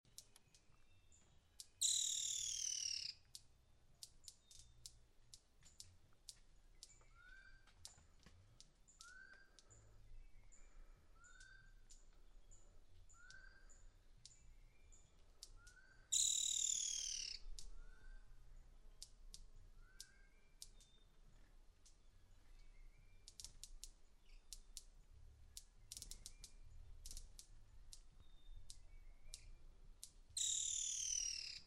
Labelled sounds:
Bronze-olive Pygmy Tyrant (Pseudotriccus pelzelni)
- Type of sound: song
- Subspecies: annectens
- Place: Montezuma Peak Road, Pueblo Rico, Risaralda, W Andes - Tatama National Park, Colombia
- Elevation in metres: 2000
- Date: 2016-04-10 10:30